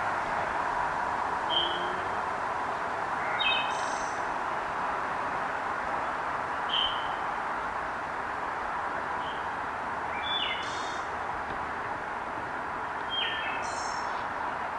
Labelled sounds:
Wood Thrush (Hylocichla mustelina)